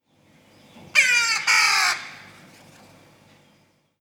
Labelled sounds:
Western Jackdaw (Coloeus monedula)
- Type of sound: flight call
- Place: Cordes-sur-Ciel, Tarn, Occitanie, France
- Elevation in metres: 280
- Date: 2020-04-18 06:55